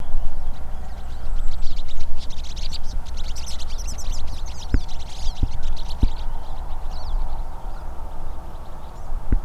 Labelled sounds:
Pine Siskin (Spinus pinus)
- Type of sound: flight call
- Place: Whitefish Point, Chippewa County, Michigan, United States
- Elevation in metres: 180
- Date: 2021-10-02 10:00
- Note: Flock of about 30 birds flying over the beach, dipping frequently close to the ground, restless. Followed shoreline, and circled back after it reached the point. Scrubby beach grasses and small shrubs on the beach and small red pines a little farther inland, but I did not see them land. Earlier, smaller flocks of 10 and 3 had flown overhead. No flock seemed to be heading intentionally south -- flights seemed to be random